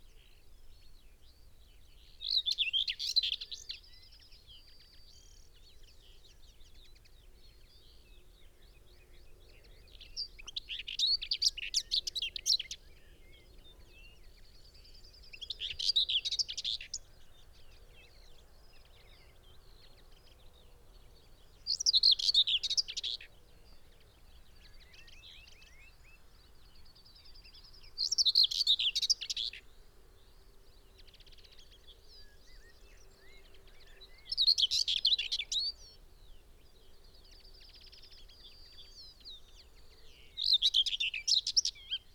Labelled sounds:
Common Whitethroat (Curruca communis)